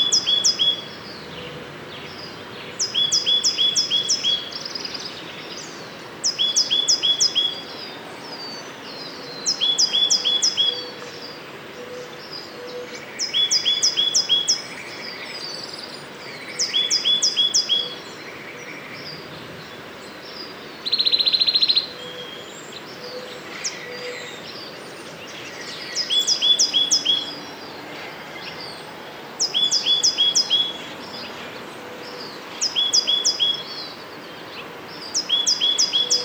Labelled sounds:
Oak Titmouse (Baeolophus inornatus)